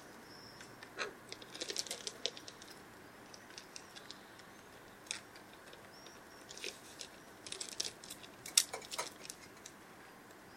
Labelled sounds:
Hooded Crow (Corvus cornix)